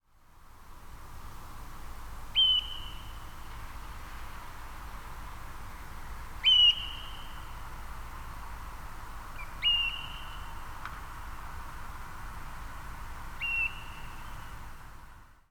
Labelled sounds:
European Golden Plover (Pluvialis apricaria)
- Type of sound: nocturnal flight call
- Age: adult
- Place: Arrondissement d'Orléans (near Chécy), Loiret, Centre-Val de Loire, France
- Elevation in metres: 110
- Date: 2024-02-28 21:00